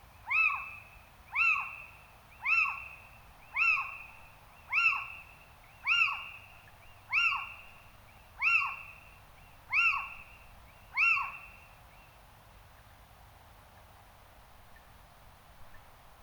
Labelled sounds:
Little Owl (Athene noctua)